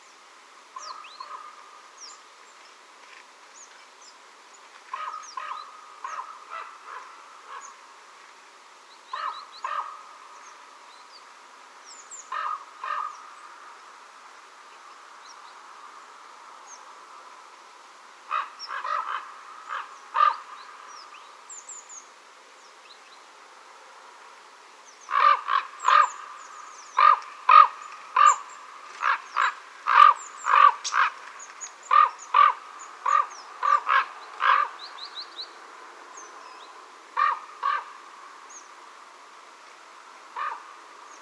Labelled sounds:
Northern Raven (Corvus corax)
- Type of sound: call
- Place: Straumsbukta SNI, Norway
- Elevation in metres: 10
- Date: 2015-01-04 07:00
- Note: Parabolic DIY (Do-it-yourself) Microphone Zoom H6